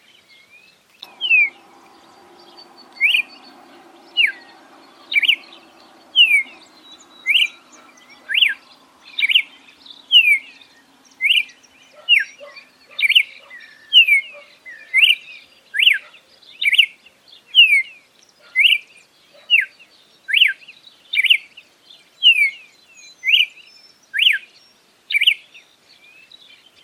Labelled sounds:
Red-crested Cardinal (Paroaria coronata)
- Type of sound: song
- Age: adult
- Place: Uruguaiana, Rio Grande do Sul, Brazil
- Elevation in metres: 60
- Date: 2021-11-02 13:26